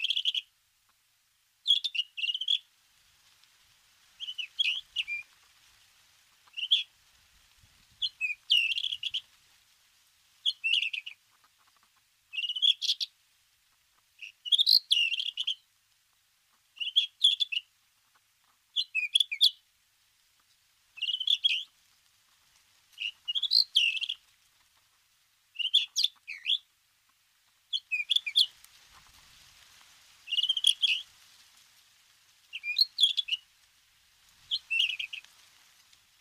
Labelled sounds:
Rufous-tailed Scrub Robin (Cercotrichas galactotes)
- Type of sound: song